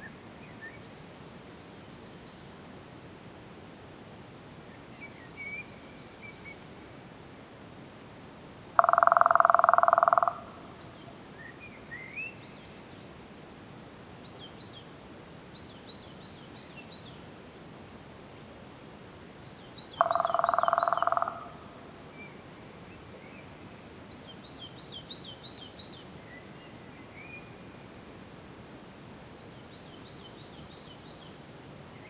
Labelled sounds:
Grey-headed Woodpecker (Picus canus)